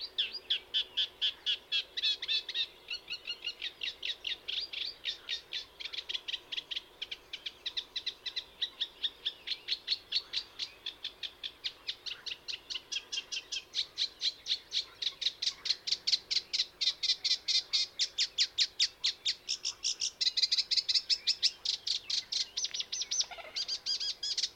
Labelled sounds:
Eurasian Reed Warbler (Acrocephalus scirpaceus)
- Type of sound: song